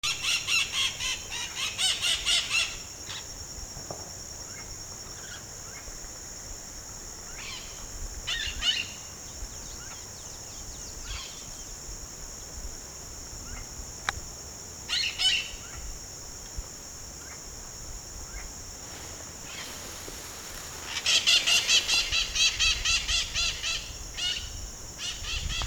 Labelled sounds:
Scarlet-fronted Parakeet (Psittacara wagleri)
- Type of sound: call
- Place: Jericó, Antioquia, Colombia
- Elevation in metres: 1500
- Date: 2011-01-14 08:20